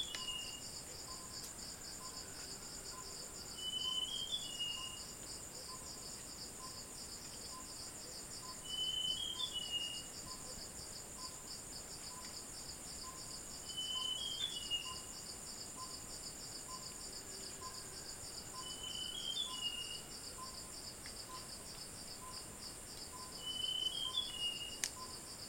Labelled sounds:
Grey-throated Tit-Flycatcher (Myioparus griseigularis)
- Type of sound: song
- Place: Cavalla Forest, Grand Gedeh, Liberia
- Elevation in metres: 240
- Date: 2013-02-25 13:35
- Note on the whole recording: Singing in response to playback. Same bird as XC144135, but slightly different motif. .WAV file available